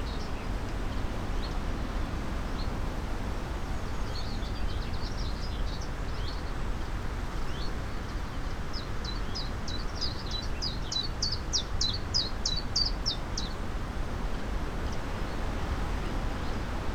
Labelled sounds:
Common Chiffchaff (Phylloscopus collybita)